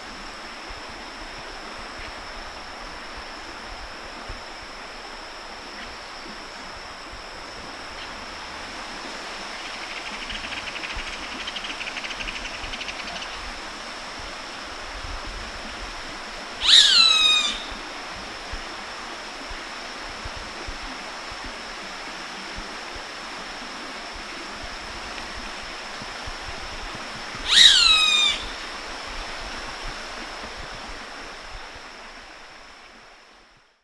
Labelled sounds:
Roadside Hawk (Rupornis magnirostris)
- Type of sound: call